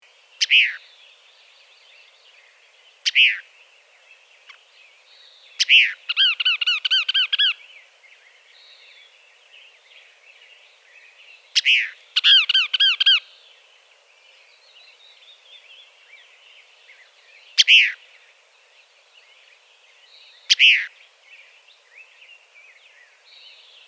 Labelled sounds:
Cassin's Kingbird (Tyrannus vociferans)
- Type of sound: song
- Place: Cave Creek, Cochise Co., Arizona, United States
- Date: 2009-05-23 05:45